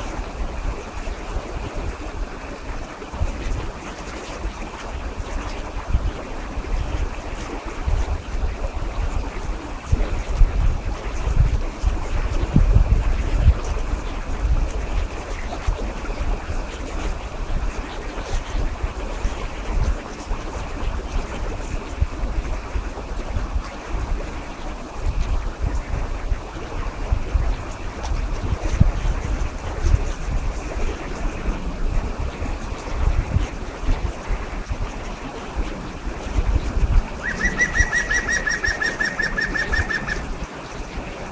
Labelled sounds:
European Green Woodpecker (Picus viridis)
- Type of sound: call